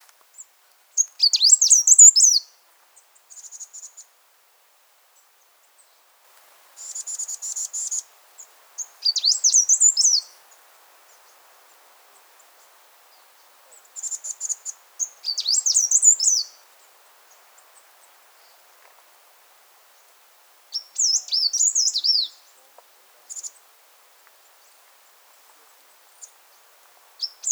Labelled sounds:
Grey-hooded Warbler (Phylloscopus xanthoschistos)
- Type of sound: song
- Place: Almora (near Saur), Kumaon Division, Uttarakhand, India
- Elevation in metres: 2300
- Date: 2023-02-15 08:35